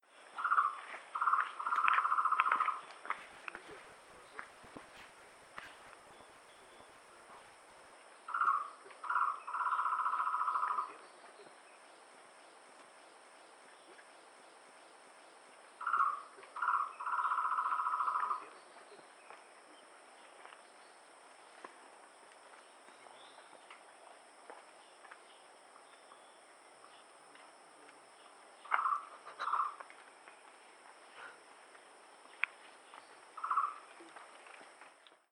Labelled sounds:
Flame-fronted Barbet (Psilopogon armillaris)
- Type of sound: song
- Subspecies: armillaris
- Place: Cibodas, Jawa Barat, Indonesia
- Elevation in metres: 1600
- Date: 2016-05-16 10:30